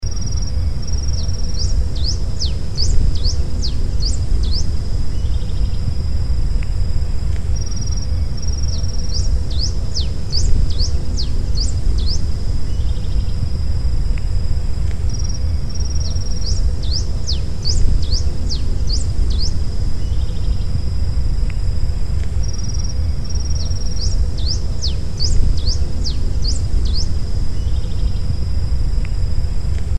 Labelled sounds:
Black-and-rufous Warbling Finch (Poospiza nigrorufa)
- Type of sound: song
- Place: Wetland along the Iguaçu River - Curitiba - Paraná, Brazil
- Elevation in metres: 850
- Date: 2007-02-07 09:36